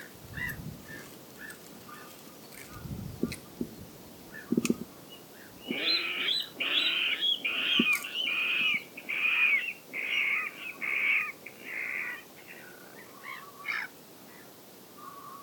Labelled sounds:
Water Rail (Rallus aquaticus)
- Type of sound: call